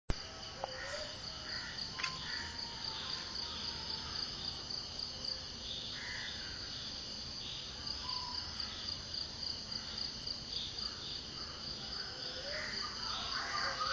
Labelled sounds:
Brown Hawk-Owl (Ninox scutulata)
- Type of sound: call
- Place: Vazhayila, Thiruvananthapuram, Kerala, India
- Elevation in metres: 50
- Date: 2013-09-20 03:00
- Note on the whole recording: This is a very interesting bird call I have been listening since my childhood. It's very sad and lonesome. Its only heard in the mid-night and very early in the morning. The sound hears like 'hooo' hooo' in a downward curve